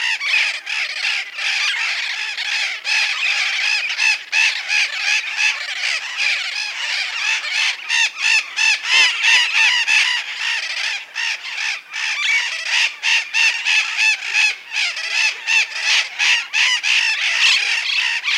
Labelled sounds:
Slender-billed Parakeet (Enicognathus leptorhynchus)